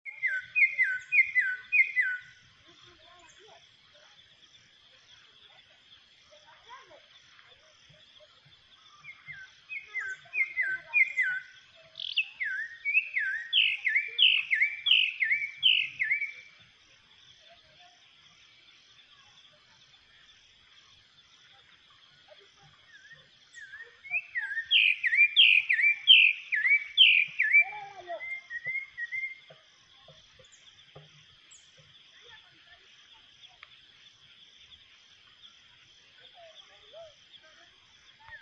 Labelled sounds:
Rüppell's Robin-Chat (Cossypha semirufa)
- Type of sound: imitation, song
- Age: adult
- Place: Mandegee farm, oloitoktok, Kenya
- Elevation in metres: 1500
- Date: 2020-10-27 18:21